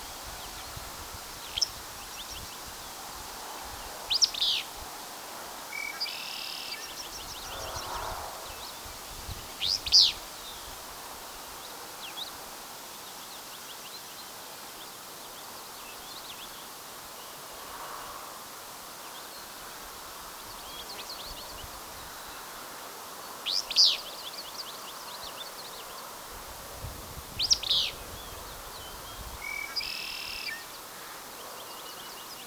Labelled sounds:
Willow Flycatcher (Empidonax traillii)